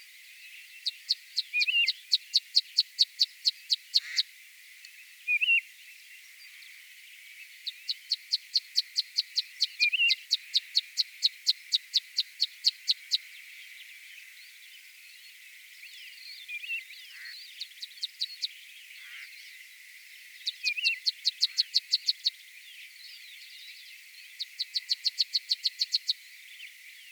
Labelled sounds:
Long-tailed Widowbird (Euplectes progne)
- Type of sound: song
- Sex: male
- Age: adult
- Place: Manguo bridge (near Nyahururu), Nyahururu, Laikipia County, Kenya
- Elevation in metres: 2300
- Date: 2022-04-15 06:30
- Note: song of displaying males